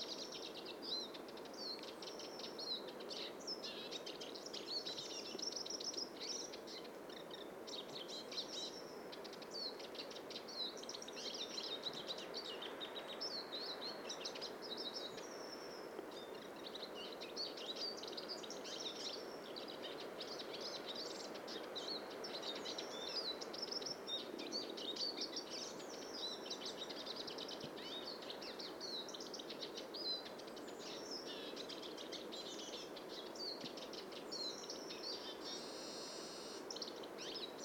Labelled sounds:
Eurasian Siskin (Spinus spinus)
- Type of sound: song